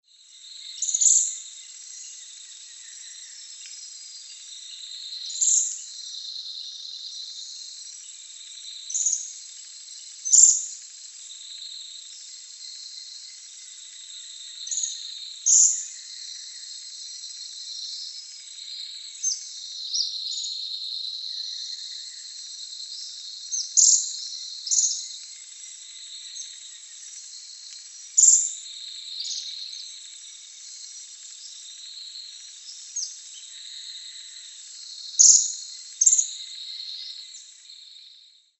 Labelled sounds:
Ochre-breasted Foliage-gleaner (Anabacerthia lichtensteini)
- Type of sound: song
- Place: Reserva Itaipu, Alto Parana, Paraguay
- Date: 2000-05-15